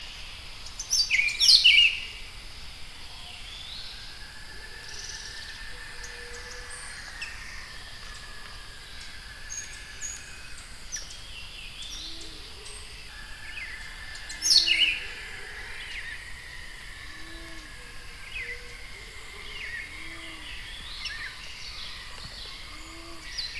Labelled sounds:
Buff-throated Saltator (Saltator maximus)
- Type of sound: song
- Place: Raudales road, Chiapas, Mexico
- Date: 2003-04-14 08:15
- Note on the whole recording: ID certainty 100%. (Archiv. tape 167 side A track 7 seq. A)